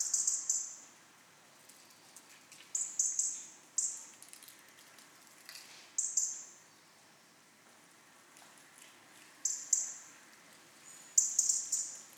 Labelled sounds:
European Robin (Erithacus rubecula)
- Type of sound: call